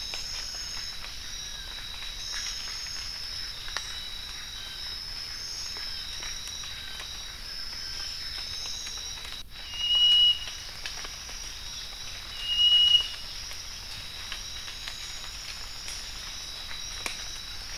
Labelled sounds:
Tawny-crowned Greenlet (Tunchiornis ochraceiceps)